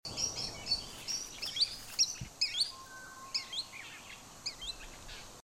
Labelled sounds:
Green Sandpiper (Tringa ochropus)
- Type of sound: alarm call, call
- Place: Msambweni, Kenya
- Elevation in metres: 20
- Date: 2012-02-11 07:30
- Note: Foraging along a small, thickly vegetated tidal creek